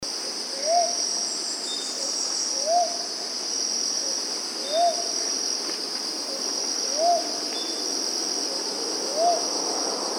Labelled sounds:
Philippine Cuckoo-Dove (Macropygia tenuirostris)
- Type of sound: song
- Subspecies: borneensis
- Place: Bakalalan-Bario Rd, Sarawak, Indonesia
- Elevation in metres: 920
- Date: 2014-04-12 15:38